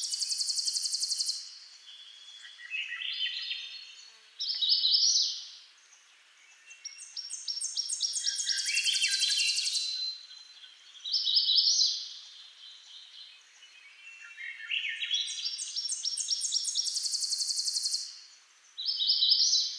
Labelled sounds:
Magnolia Warbler (Setophaga magnolia)
- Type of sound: song